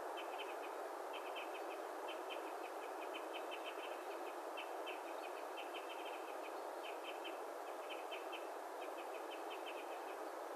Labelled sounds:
Red Crossbill (Loxia curvirostra)
- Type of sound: call